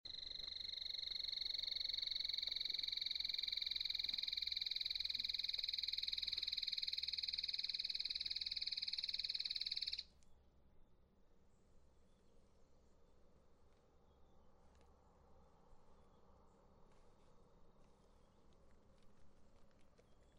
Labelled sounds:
Trilling Tapaculo (Scytalopus parvirostris)
- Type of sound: song
- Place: Corani Aqueduct Road, Cochabamba, Bolivia
- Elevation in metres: 2600
- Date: 2016-09-13 07:00
- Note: Just missed the start of the vocalization!